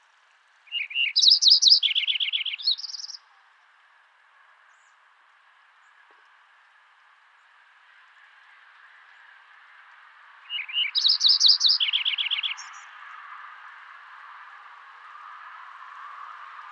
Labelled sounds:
Lincoln's Sparrow (Melospiza lincolnii)
- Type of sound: song